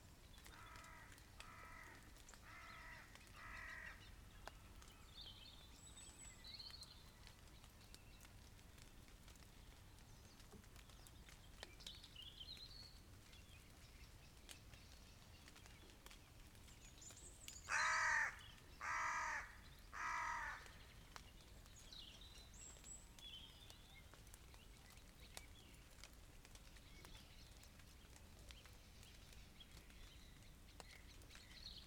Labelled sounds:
Carrion Crow (Corvus corone)
- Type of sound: call, flight call
- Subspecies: corone
- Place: Ryedale District, (near Helperthorpe), North Yorkshire, England, United Kingdom
- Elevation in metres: 90
- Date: 2020-02-20 06:31